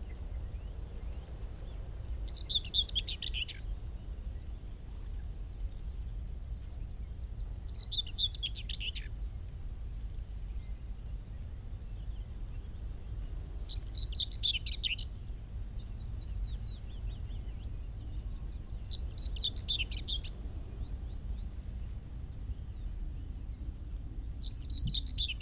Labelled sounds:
Common Whitethroat (Curruca communis)